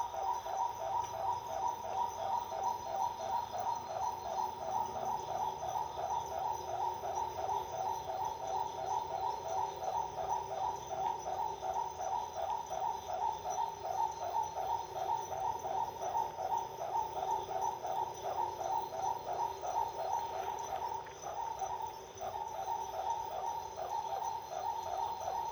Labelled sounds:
Spot-winged Wood Quail (Odontophorus capueira)